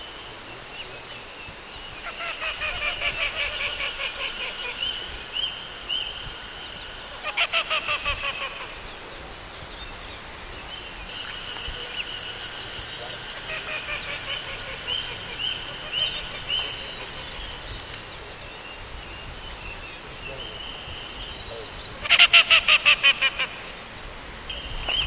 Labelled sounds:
Sunda Teal (Anas gibberifrons)
- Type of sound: call
- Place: Lore Lindu National Park, Sulawesi, Indonesia
- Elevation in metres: 1900
- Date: 2015-10-15 10:30